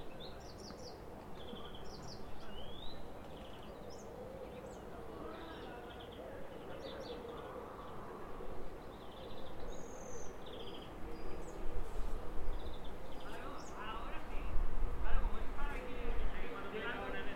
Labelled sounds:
European Greenfinch (Chloris chloris)
- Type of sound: song